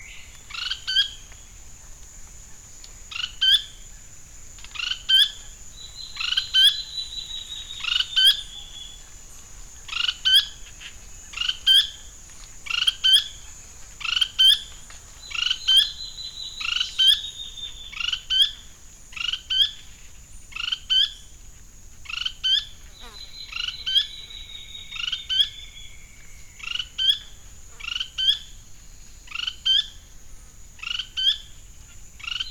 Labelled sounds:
Chestnut-throated Spinetail (Synallaxis cherriei)
- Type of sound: song
- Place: Rio Cristalino Jungle Lodge, Mato Grosso, Brazil
- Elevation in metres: 200
- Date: 2005-07-21 11:30
- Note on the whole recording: ID certainty 100%. (Archiv. tape 372 side B track 11 seq. A)